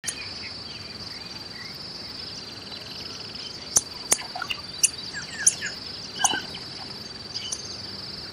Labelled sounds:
White-tailed Goldenthroat (Polytmus guainumbi)
- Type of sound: song
- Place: Piscicultura - Goiânia, Goiânia, Goiás, Brazil
- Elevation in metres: 700
- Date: 2018-09-03 8:04